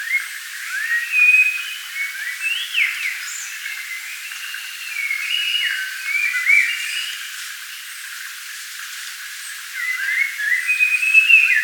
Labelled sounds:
Tanzanian Illadopsis (Illadopsis distans)
- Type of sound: song
- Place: Suni camp, Chita Forest, southern Udzungwa Scarp, Tanzania
- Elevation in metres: 1502
- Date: 2019-07-16 06:33